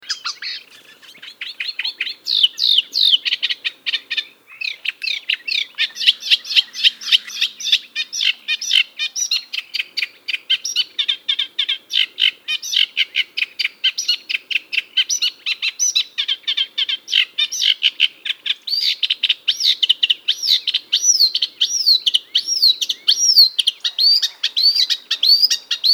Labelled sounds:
Eurasian Reed Warbler (Acrocephalus scirpaceus)
- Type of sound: song
- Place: Stange, Hedmark, Norway
- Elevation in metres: 150
- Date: 2019-06-29 23:10